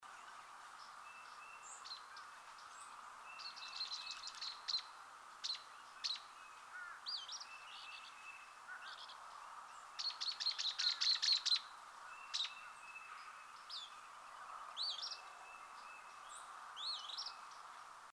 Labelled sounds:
Eastern Phoebe (Sayornis phoebe)
- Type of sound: interaction call between two birds in flight
- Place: North Carolina (near Greenville), Pitt County, North Carolina, United States
- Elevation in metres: 0
- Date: 2017-02-05 08:00